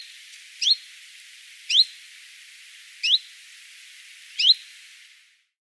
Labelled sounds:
Common Chiffchaff (Phylloscopus collybita)
- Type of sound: call
- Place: Gampelen, Erlach District, Canton of Bern, Switzerland
- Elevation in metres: 460
- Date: 2014-09-11 16:00